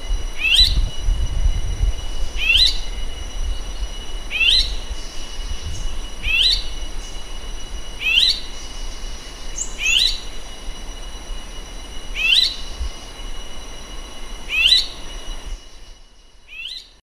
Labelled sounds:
Olive Bulbul (Iole viridescens)
- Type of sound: call